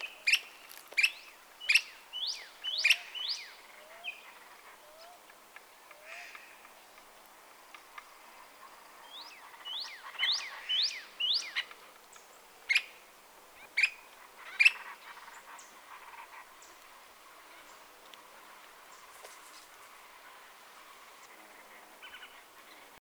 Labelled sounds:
Nutting's Flycatcher (Myiarchus nuttingi)